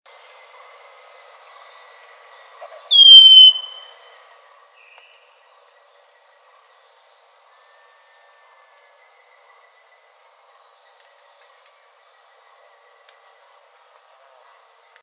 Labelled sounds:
Eyebrowed Wren-Babbler (Napothera epilepidota)
- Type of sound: song
- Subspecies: diluta
- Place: Sumatra, Gunung Kerinci, Indonesia
- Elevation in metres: 1900
- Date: 2018-07-06 06:00